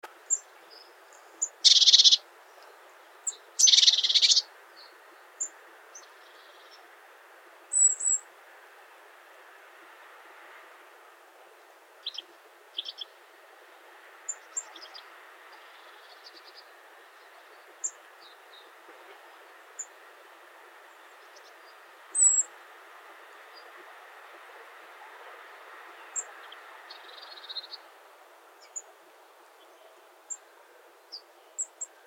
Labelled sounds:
Eurasian Blue Tit (Cyanistes caeruleus)
- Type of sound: call
- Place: East of AWO-Wohnheim, Haunstetten Ost - & here Augsburger Stadtwald, Germany
- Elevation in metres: 500
- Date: 2018-01-11 10:30